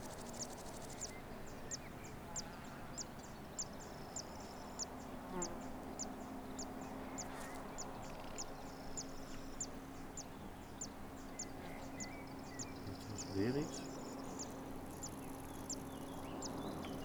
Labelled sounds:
Apulian Stone Grasshopper (Prionotropis appula)
- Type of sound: calling song
- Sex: male
- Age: adult
- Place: Basilicata, Lago di Acerenza;, loc 1, Italy
- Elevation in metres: 1
- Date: 2010-06-12 11:56